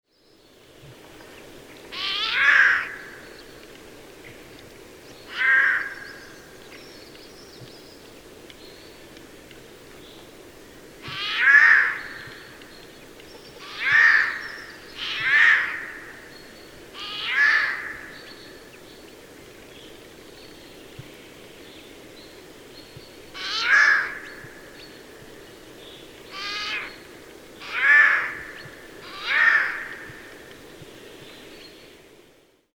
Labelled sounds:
Eurasian Jay (Garrulus glandarius)
- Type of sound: call
- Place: Võnnu Parish, Tartumaa, Estonia
- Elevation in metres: 40
- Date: 2014-04-20 09:30